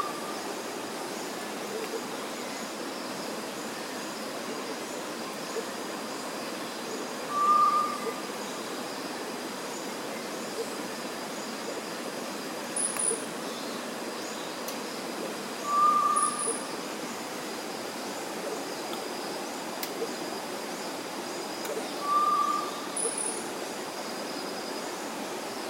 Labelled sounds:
Grey Tinamou (Tinamus tao)
- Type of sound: song